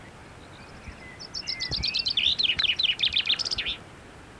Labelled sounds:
Common Chaffinch (Fringilla coelebs)
- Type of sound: song
- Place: Grenchen, Lebern, Solothurn, Switzerland
- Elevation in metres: 1400
- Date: 2016-04-04 08:44